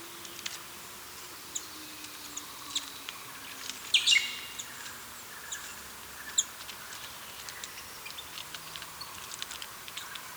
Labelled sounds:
Strong-billed Honeyeater (Melithreptus validirostris)
- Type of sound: call